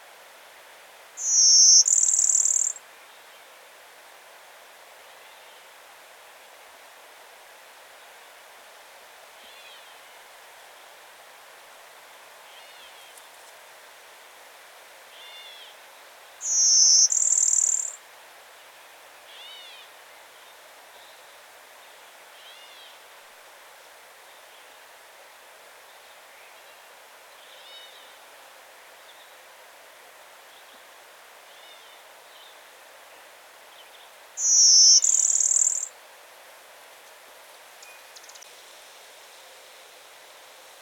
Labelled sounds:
Blue-winged Warbler (Vermivora cyanoptera)
- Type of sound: song